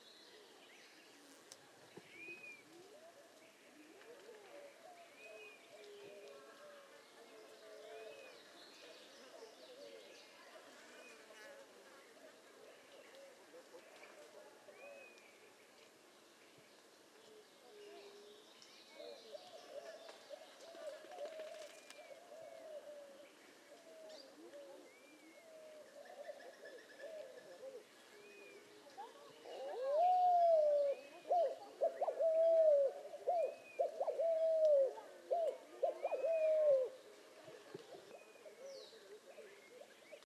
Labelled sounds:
Red-billed Pigeon (Patagioenas flavirostris)
- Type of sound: song